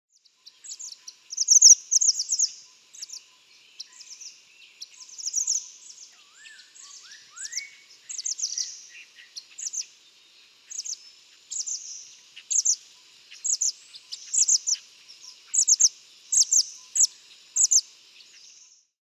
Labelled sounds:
Grey-chinned Minivet (Pericrocotus solaris)
- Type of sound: song
- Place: Old road area. Fraser's Hill (Bukit Fraser), Pahang, Malaysia
- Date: 2014-05-27 16:00